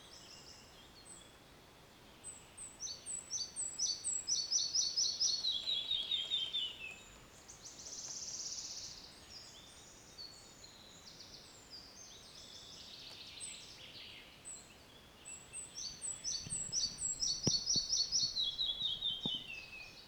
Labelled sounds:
Red-breasted Flycatcher (Ficedula parva)